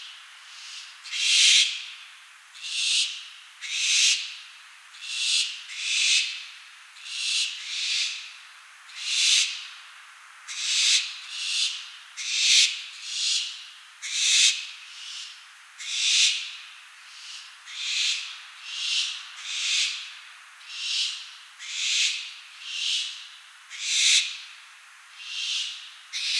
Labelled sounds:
American Barn Owl (Tyto furcata)
- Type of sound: call